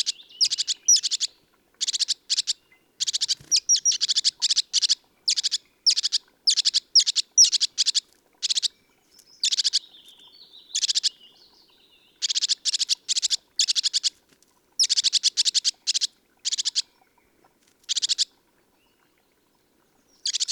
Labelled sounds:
European Crested Tit (Lophophanes cristatus)
- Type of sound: alarm call